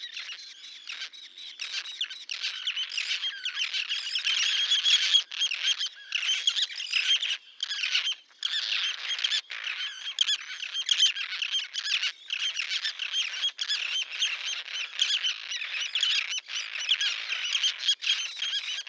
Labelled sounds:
Roseate Tern (Sterna dougallii)
- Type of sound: flight call
- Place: Carne, Wexford, County Wexford, Ireland
- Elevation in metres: 0
- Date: 2022-07-27 07:00